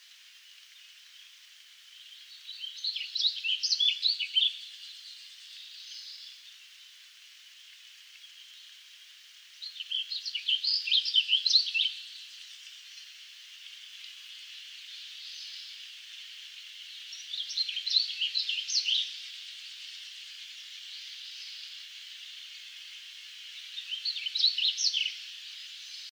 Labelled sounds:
Warbling Vireo (Vireo gilvus)
- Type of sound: song